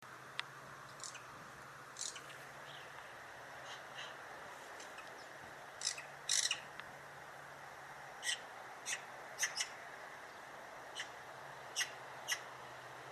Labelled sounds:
Eurasian Magpie (Pica pica)
- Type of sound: imitating various sounds
- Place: Praia Dona Ana (near Lagos), Faro, Portugal
- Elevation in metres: 0
- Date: 2019-08-23 09:20